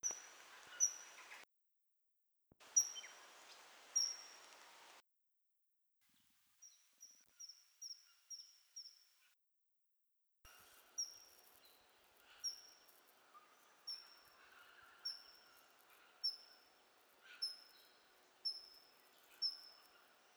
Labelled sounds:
Rufous Treecreeper (Climacteris rufus)
- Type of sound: call
- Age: adult
- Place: Donnelly River, Shire of Nannup, Western Australia, Australia
- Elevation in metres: 240
- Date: 2020-07-17 04:00
- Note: Edited to compile and remove noise. Contact calls of a pair of birds foraging on tree trunks